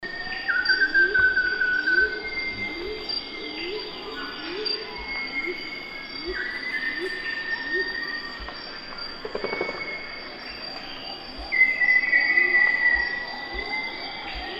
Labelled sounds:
Banded Yellow Robin (Gennaeodryas placens)
- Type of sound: song
- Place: Keki Lodge area, Madang Province, Papua New Guinea
- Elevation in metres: 850
- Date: 2015-08-15 06:28